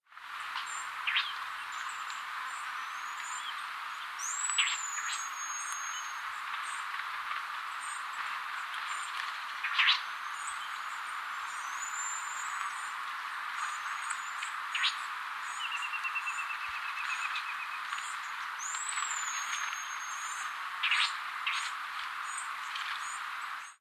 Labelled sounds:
Barred Fruiteater (Pipreola arcuata)